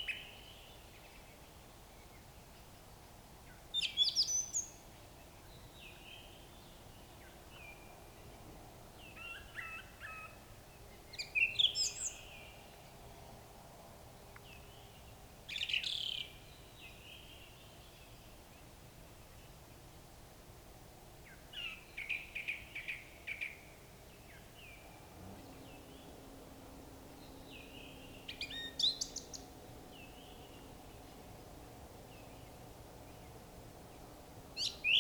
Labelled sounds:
Song Thrush (Turdus philomelos)
- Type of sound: song